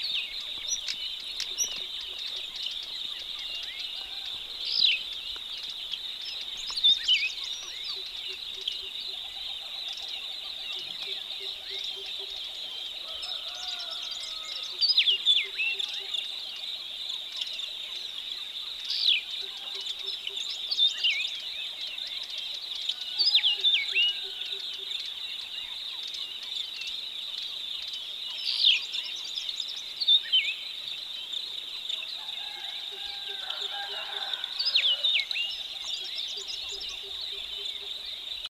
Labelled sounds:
Madagascar Wagtail (Motacilla flaviventris)